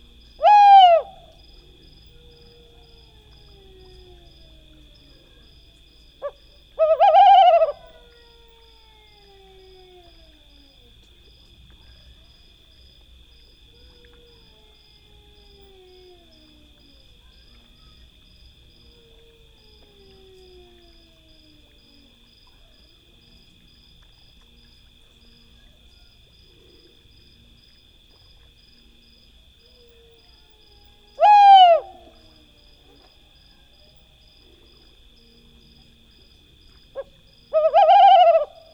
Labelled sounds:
Tawny Owl (Strix aluco)
- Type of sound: song